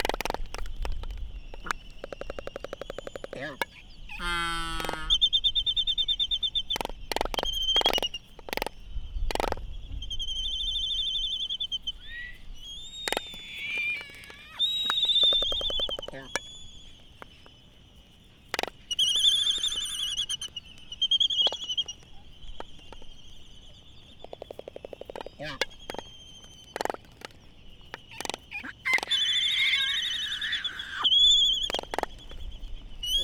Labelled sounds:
Laysan Albatross (Phoebastria immutabilis)
- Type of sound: call